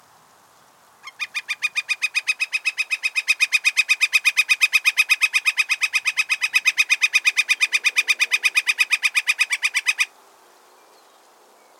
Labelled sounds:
Northern Flicker (Colaptes auratus)
- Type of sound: song
- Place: Boulder, Boulder County, Colorado, United States
- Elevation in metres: 1600
- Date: 2018-04-12 13:01